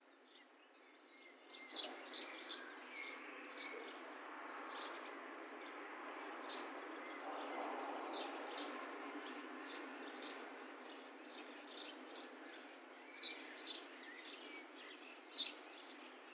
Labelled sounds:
House Sparrow (Passer domesticus)
- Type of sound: call, song
- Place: Bobingen / Schwettinger -in Bayern, Germany
- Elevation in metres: 516
- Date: 2021-05-16